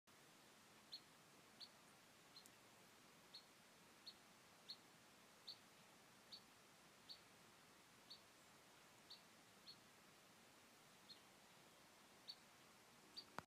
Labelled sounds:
Hammond's Flycatcher (Empidonax hammondii)
- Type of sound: call
- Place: Lower Florida Canyon, Pima County, Arizona, United States
- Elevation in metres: 1400
- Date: 2015-12-10 09:00